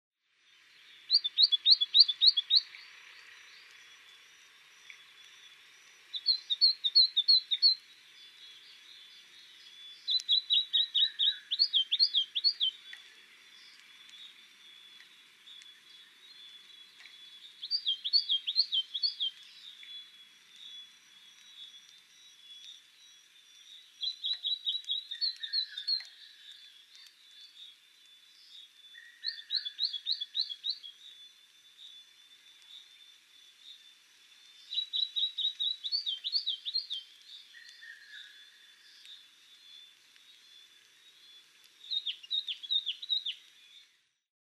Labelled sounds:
Yellow-throated Woodland Warbler (Phylloscopus ruficapilla)
- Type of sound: song
- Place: Oribi gorge, Kwazulu-Natal, South Africa
- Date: 2014-10-30 17:00